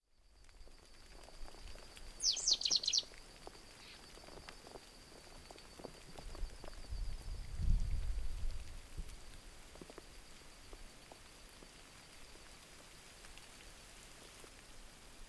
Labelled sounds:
Green Warbler-Finch (Certhidea olivacea)
- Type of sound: song
- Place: Media Luna, Ecuador
- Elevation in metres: 550
- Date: 2016-08-06 10:00
- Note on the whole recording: Species quite common in Miconia zone at Media Luna. Several cuts here, with the first shortened to remove very long pause (and pishing)